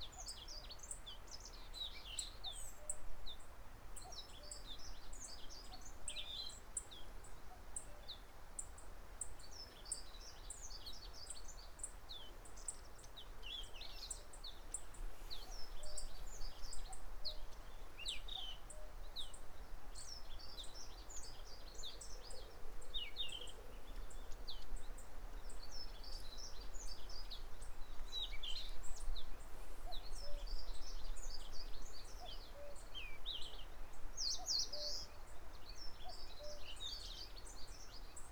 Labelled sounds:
Yellow-throated Bunting (Emberiza elegans)
- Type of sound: song